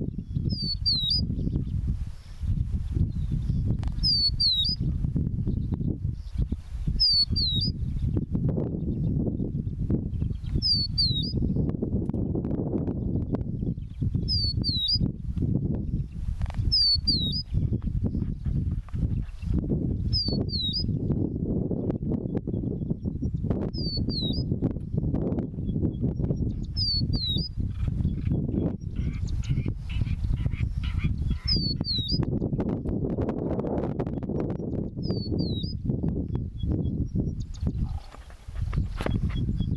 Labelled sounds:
Rufous-naped Lark (Mirafra africana)
- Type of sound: call